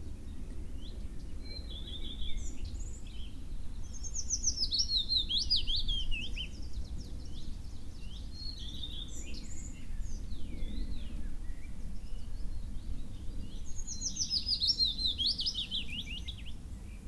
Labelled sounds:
Willow Warbler (Phylloscopus trochilus)
- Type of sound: song